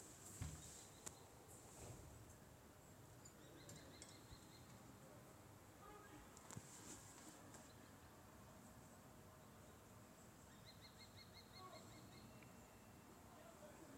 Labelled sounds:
Common Kestrel (Falco tinnunculus)
- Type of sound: call